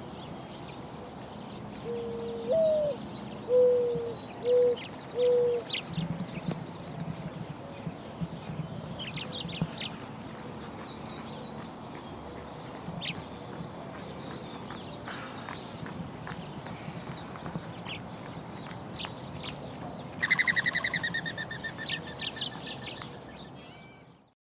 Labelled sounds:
Mourning Dove (Zenaida macroura)
- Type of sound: song